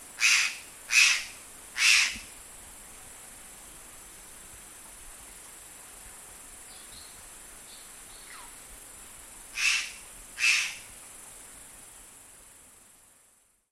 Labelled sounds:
White-throated Magpie-Jay (Calocitta formosa)
- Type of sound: call